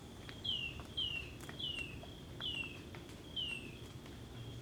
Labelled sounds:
Golden-faced Tyrannulet (Zimmerius chrysops)
- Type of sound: song
- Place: Reserva La Guapante, Colombia
- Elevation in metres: 2200
- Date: 2017-10-23 07:00